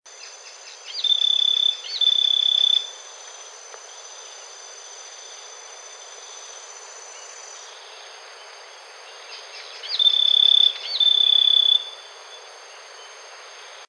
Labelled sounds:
Chestnut-throated Apalis (Apalis porphyrolaema)
- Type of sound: song
- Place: Ruhija, Bwindi Impenetrable Forest, Kisoro, Western Region, Uganda
- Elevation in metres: 2400
- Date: 2012-09-07 15:00